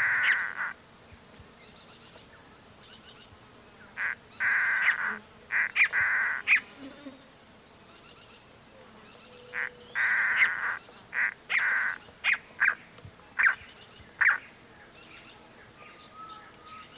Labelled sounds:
Mato Grosso Antbird (Cercomacra melanaria)
- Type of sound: duet